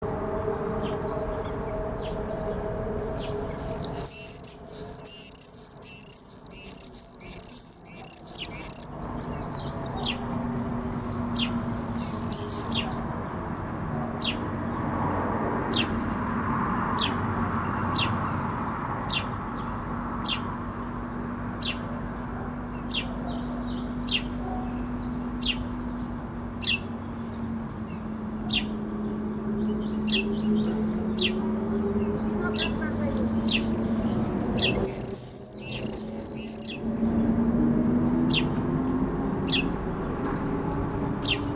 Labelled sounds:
Common Swift (Apus apus)
- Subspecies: apus